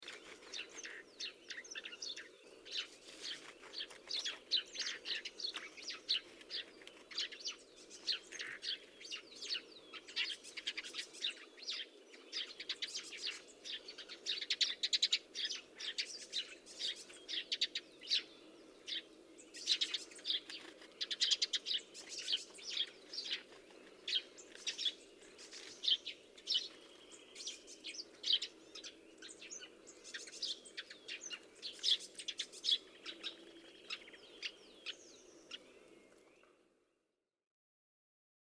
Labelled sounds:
Eurasian Tree Sparrow (Passer montanus)
- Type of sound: song
- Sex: female, male
- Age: adult
- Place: Helgøya, Ringsaker, Hedmark, Norway
- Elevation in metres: 280
- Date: 2022-03-23 14:23